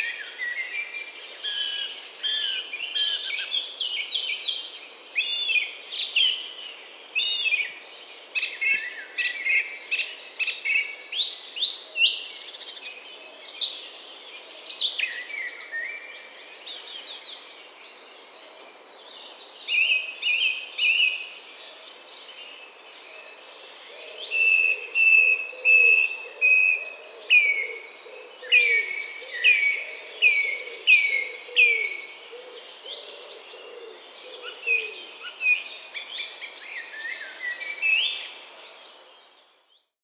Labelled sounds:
Song Thrush (Turdus philomelos)
- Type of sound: song